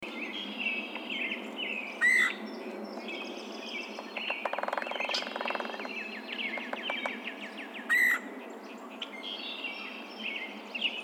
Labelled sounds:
Red-headed Woodpecker (Melanerpes erythrocephalus)
- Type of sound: call, drumming
- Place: Elsen's Hill, DuPage County, Illinois, United States
- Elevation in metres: 240
- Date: 2019-04-24 07:40
- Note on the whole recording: Immature bird